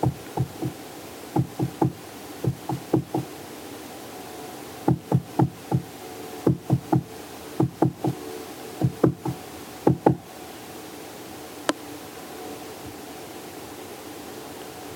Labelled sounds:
Black Woodpecker (Dryocopus martius)
- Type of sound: drumming